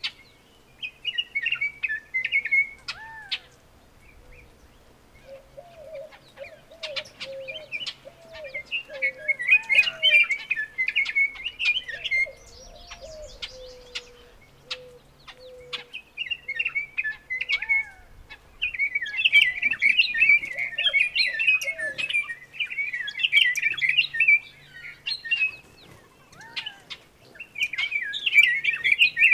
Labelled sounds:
Scott's Oriole (Icterus parisorum)
- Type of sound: song